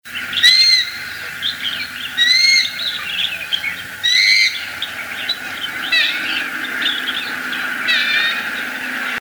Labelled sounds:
Dusky Moorhen (Gallinula tenebrosa)
- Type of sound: song
- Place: Hawkesbury, New South Wales, Australia
- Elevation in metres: 40
- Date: 2007-07-26